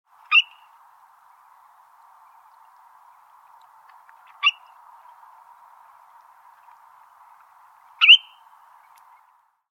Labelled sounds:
Spotted Redshank (Tringa erythropus)
- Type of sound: call, flight call
- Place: Gmina Baranów (near Baranów), powiat grodziski, Mazowieckie, Poland
- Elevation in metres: 90
- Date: 2020-08-28 06:00